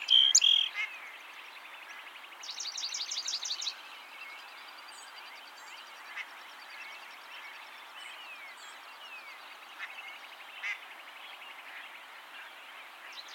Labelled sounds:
Song Sparrow (Melospiza melodia)
- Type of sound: song